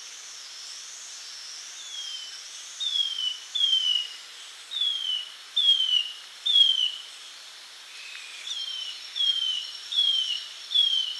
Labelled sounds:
Alagoas Antwren (Myrmotherula snowi)